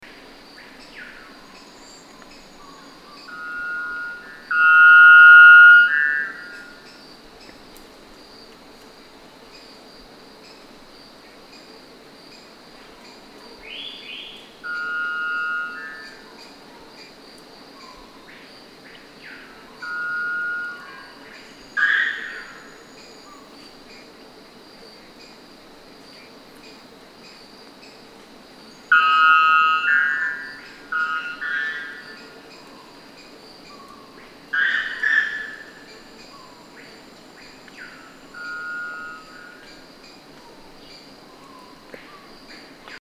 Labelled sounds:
White Bellbird (Procnias albus)
- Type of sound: canto
- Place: FLONA de Carajás, Parauapebas-PA, Pará, Brazil
- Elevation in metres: 400
- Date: 2014-07-18 09:45